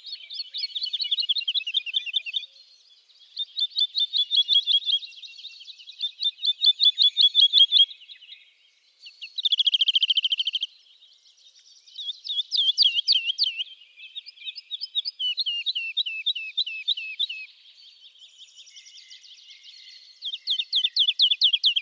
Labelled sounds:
Woodlark (Lullula arborea)
- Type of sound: song